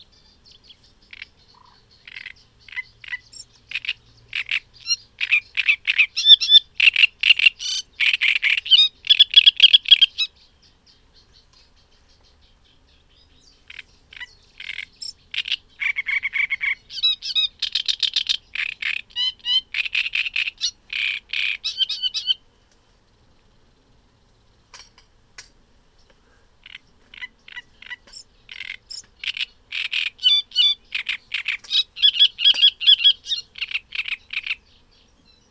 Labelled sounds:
Great Reed Warbler (Acrocephalus arundinaceus)
- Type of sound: song